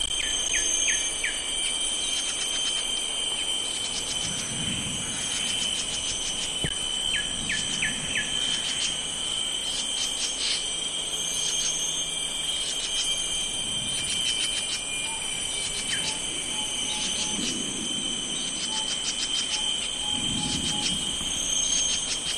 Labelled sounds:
Pin-striped Tit-Babbler (Mixornis gularis)
- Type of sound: call
- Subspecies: gularis
- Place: Endau, Mersing, Johor, Malaysia
- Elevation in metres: 30
- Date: 2014-06-26 15:30